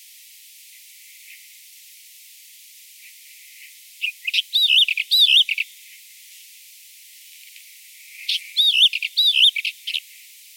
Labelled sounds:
Black Wheatear (Oenanthe leucura)
- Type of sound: song